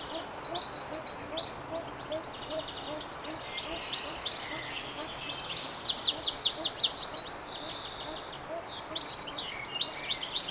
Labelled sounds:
Common Pheasant (Phasianus colchicus)